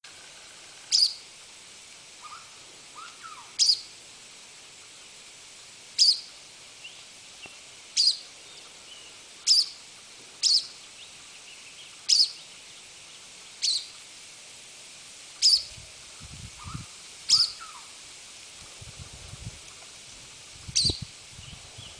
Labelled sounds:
Restinga Tyrannulet (Phylloscartes kronei)
- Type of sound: call
- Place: Presidente Nereu, Santa Catarina, Brazil
- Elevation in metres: 800
- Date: 2011-10-12 11:46